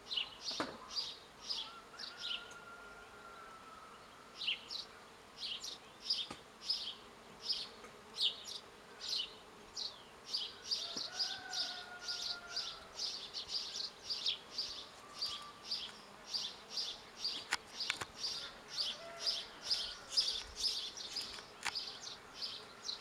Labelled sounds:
Eurasian Tree Sparrow (Passer montanus)
- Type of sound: song